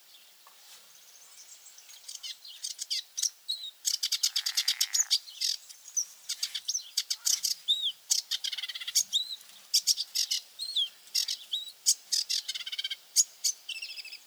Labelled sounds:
Sedge Warbler (Acrocephalus schoenobaenus)
- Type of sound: song